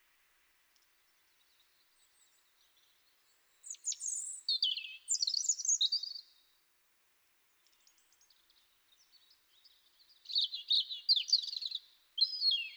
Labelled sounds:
European Robin (Erithacus rubecula)